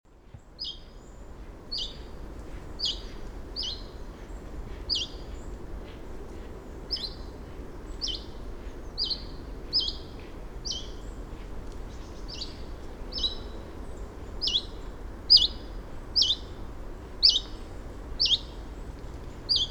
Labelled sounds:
Common Chiffchaff (Phylloscopus collybita)
- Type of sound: call
- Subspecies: abietinus
- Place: Uppsala, Uppsala, Uppsala County, Sweden
- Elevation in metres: 20
- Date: 2023-10-02 13:00
- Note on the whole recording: Phylloscopus collybita sounds like Phylloscopus humei